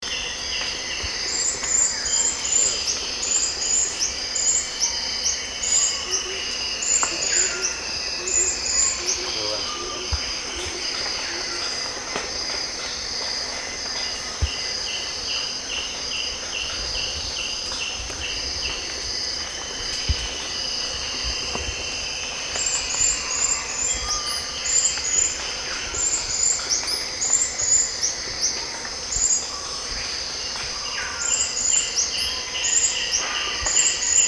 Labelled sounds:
Straight-billed Hermit (Phaethornis bourcieri)
- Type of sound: song
- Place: Ramal do Noca, Rio Branco, Acre, Brazil
- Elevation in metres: 200
- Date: 2018-08-08 08:00